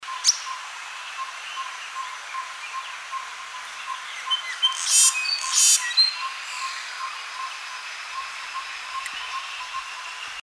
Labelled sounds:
Dark-backed Weaver (Ploceus bicolor)
- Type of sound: song
- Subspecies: mentalis
- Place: N of road, east of Rondo Resort, Kakamega Forest, Kenya
- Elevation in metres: 1600
- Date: 2018-11-24 09:17